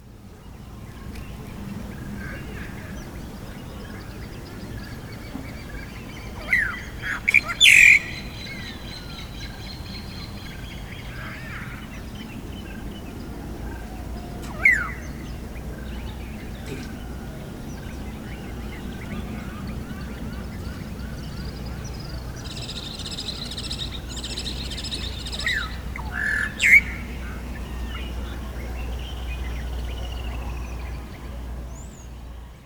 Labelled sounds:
Rüppell's Starling (Lamprotornis purpuroptera)
- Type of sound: call
- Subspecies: purpuroptera
- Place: Botanical Gardens Entebbe, Wakisso District, Uganda
- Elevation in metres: 1100
- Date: 2013-06-07 07:00